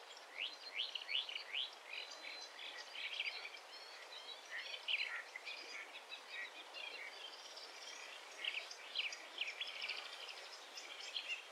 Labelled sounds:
Marsh Warbler (Acrocephalus palustris)
- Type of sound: song
- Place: Strängnäs Municipality, Södermanland County, Sweden
- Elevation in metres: 10
- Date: 2022-06-12 13:25